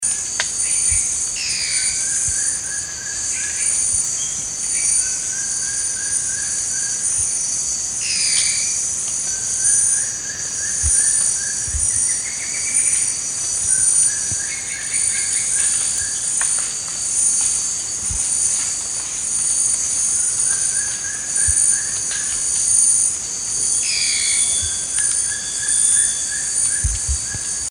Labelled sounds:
Double-banded Pygmy Tyrant (Lophotriccus vitiosus)
- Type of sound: calls
- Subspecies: affinis
- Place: Orellana: 'Maxus' road km 37 (27 km SSE Pompeya), Ecuador
- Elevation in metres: 250
- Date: 1994-07-19 09:35